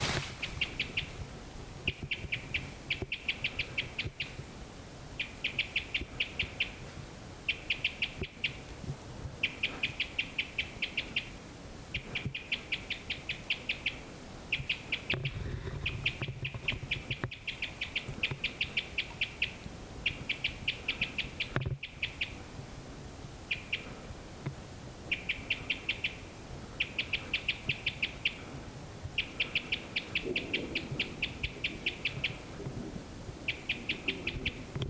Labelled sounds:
Parrot Crossbill (Loxia pytyopsittacus)
- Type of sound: alarm call
- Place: Tvärån, Orrböle, Vännäs, Västerbotten County, Sweden
- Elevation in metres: 110
- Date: 2013-03-15 13:55